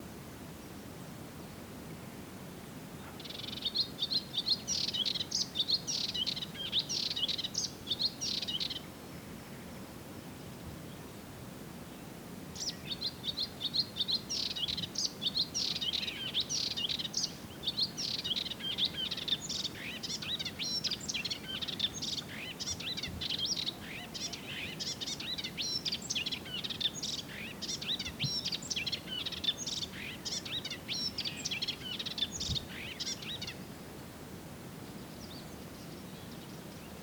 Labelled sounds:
Melodious Warbler (Hippolais polyglotta)
- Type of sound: song
- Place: Ribeirinha das Umbrias, Tavira, Faro, Portugal
- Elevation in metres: 170
- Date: 2020-05-28 07:30